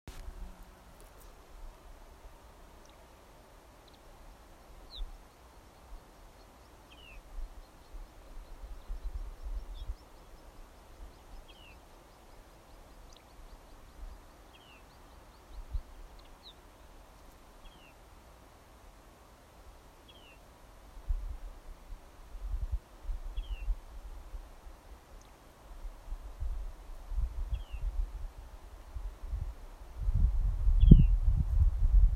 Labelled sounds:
Lapland Longspur (Calcarius lapponicus)
- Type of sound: call
- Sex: male
- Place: Marsevaggie Valley, Sorsele Municipality, Västerbottens län, Sweden
- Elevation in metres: 700
- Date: 2021-06-19 08:30
- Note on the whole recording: The bird was seen and heard from a birch tree in a bog habitat. It made several different calls. The area was visited during a territory mapping of non-passerines with the LUVRE project. No edits were made to the recording